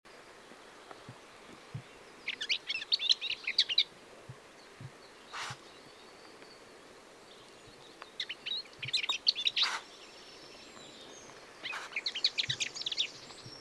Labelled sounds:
Lesser Whitethroat (Curruca curruca)
- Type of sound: song, subsong
- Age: adult
- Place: Srath Brùra, Cataibh, Na Gaidhealtachd, Na h-Alba, United Kingdom
- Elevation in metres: 30
- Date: 2021-05-19 10:18
- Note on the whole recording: Recording of song from a single bird, same as XC650134. There is a Sheep in the background giving warning snorts!